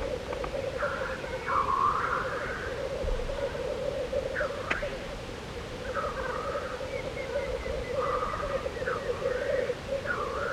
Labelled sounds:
Black Grouse (Lyrurus tetrix)
- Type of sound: song